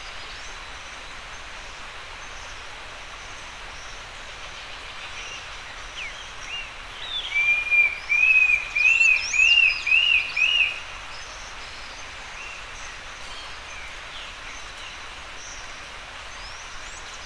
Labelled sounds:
Tufted Antshrike (Mackenziaena severa)